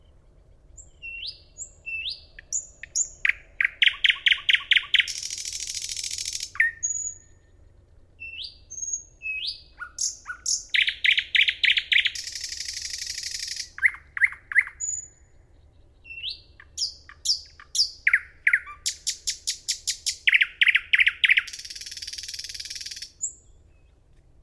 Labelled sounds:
Thrush Nightingale (Luscinia luscinia)
- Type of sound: song
- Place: Jönköping, Jönköpings län, Sweden
- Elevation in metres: 150
- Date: 2014-06-10 22:30